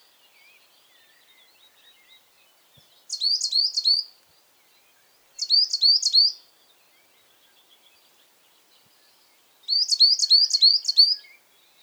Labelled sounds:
Coal Tit (Periparus ater)
- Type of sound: song